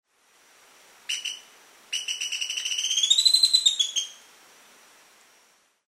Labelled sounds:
Scale-crested Pygmy Tyrant (Lophotriccus pileatus)
- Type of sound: song
- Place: PRN Barbas-Bremen // Circuito Turistico Sur Oriente, Pereira, Risaralda, Colombia
- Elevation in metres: 2000
- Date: 2018-11-16 08:00